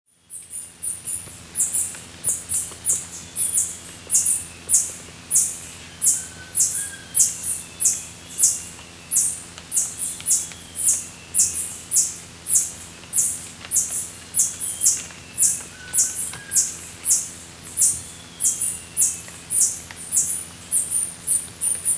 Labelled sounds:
Dusky Bush Tanager (Chlorospingus semifuscus)
- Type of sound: song
- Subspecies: semifuscus
- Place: Pichincha: Tandayapa ridge 3 km SSW Tandayapa, Ecuador
- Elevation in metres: 2250
- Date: 2002-02-24 06:54